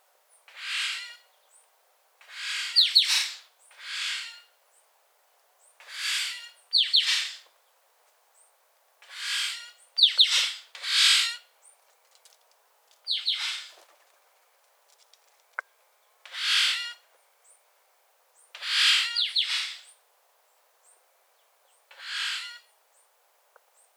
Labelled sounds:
White-collared Jay (Cyanolyca viridicyanus)
- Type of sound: call